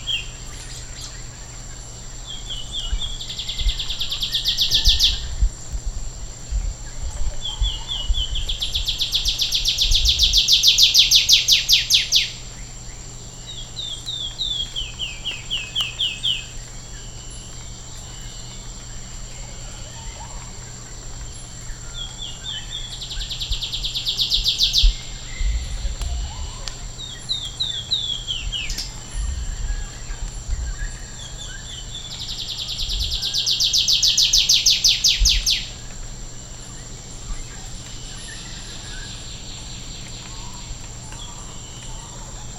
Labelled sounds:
Buff-rumped Warbler (Myiothlypis fulvicauda)
- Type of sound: song